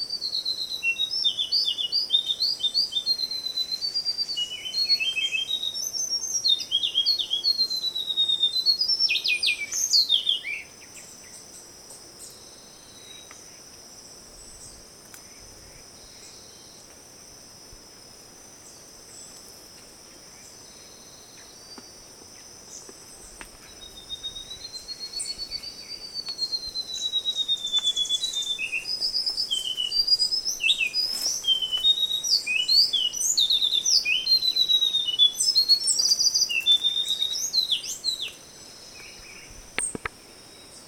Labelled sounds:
White-browed Shortwing (Brachypteryx montana)
- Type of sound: song